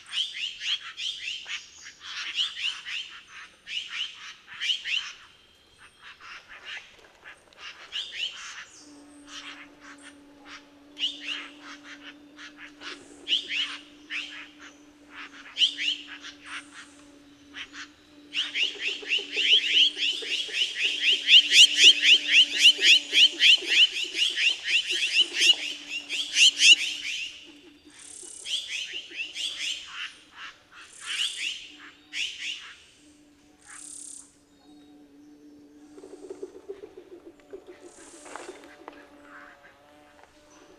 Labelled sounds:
Transvolcanic Jay (Aphelocoma ultramarina)
- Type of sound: call